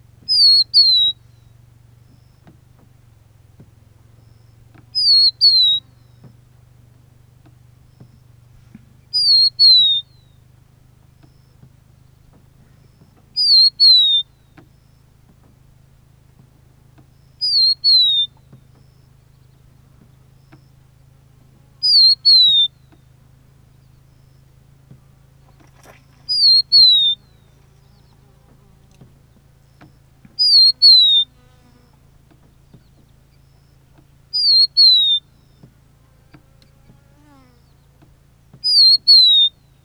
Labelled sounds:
Rufous-naped Lark (Mirafra africana)
- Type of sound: call